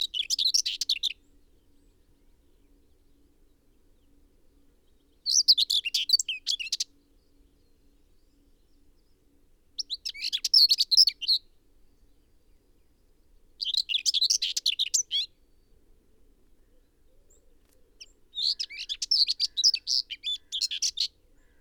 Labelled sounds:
Common Whitethroat (Curruca communis)
- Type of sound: song